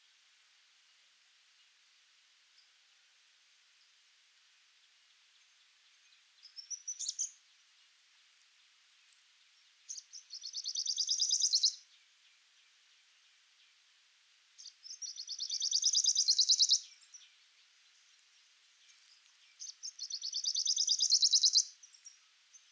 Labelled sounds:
Grey-breasted Prinia (Prinia hodgsonii)